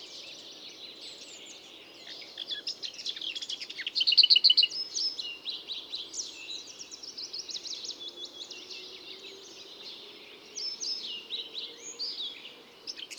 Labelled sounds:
Lesser Whitethroat (Curruca curruca)
- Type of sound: song